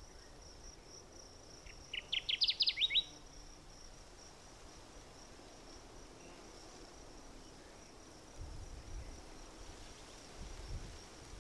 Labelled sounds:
Kirtland's Warbler (Setophaga kirtlandii)
- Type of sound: song